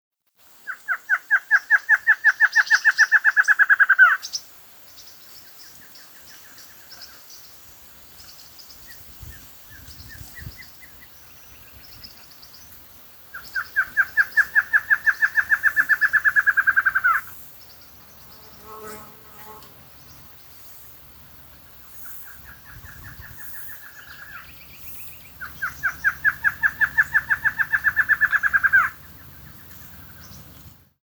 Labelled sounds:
Barred Antshrike (Thamnophilus doliatus)
- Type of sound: song
- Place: Nieuw Amsterdam, Commewijne, Suriname
- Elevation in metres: 10
- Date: 2019-06-15 13:00